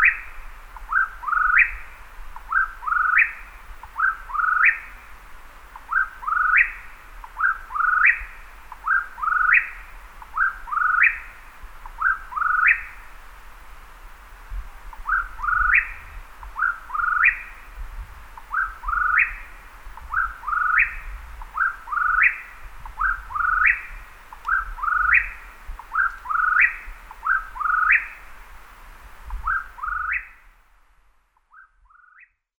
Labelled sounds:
Mexican Whip-poor-will (Antrostomus arizonae)
- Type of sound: song